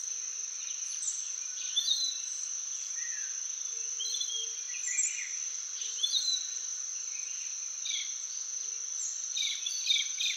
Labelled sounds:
Piratic Flycatcher (Legatus leucophaius)
- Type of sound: song